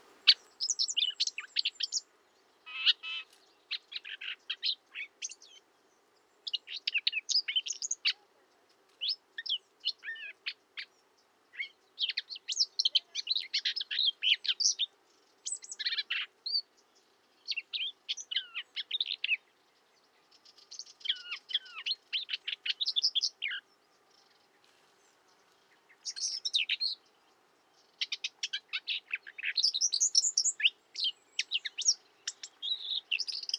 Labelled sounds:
Common Whitethroat (Curruca communis)
- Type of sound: call, imitation, song
- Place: Rogliano, Haute-Corse, Corse, France
- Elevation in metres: 0
- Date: 2023-05-09 08:00